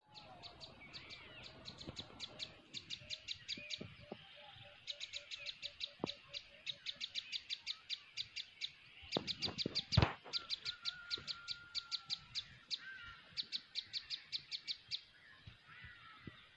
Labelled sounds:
Black-bellied Sunbird (Cinnyris nectarinioides)
- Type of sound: song
- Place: Mandegee farm, oloitoktok, Kenya
- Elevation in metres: 1500
- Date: 2020-08-27 9:46
- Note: singing in a flowering tree with climbers